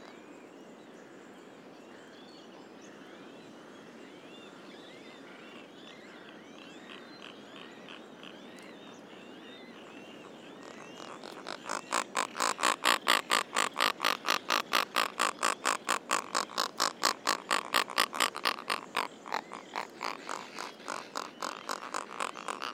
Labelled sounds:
Brown Noddy (Anous stolidus)
- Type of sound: call